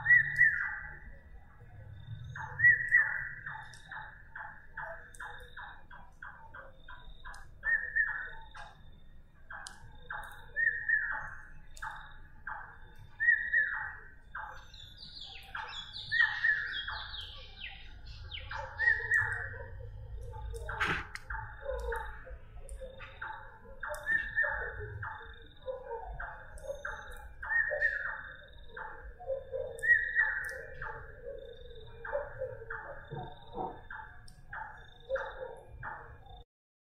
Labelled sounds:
Common Hawk-Cuckoo (Hierococcyx varius)
- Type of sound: call